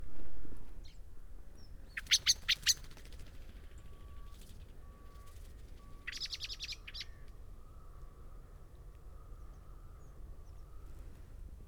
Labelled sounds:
Common Blackbird (Turdus merula)
- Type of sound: alarm call, call
- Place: Ryedale District (near West Heslerton), North Yorkshire, England, United Kingdom
- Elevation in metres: 170
- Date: 2017-01-18 09:36
- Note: Blackbird calls ... not filtered ... parabolic ... background noise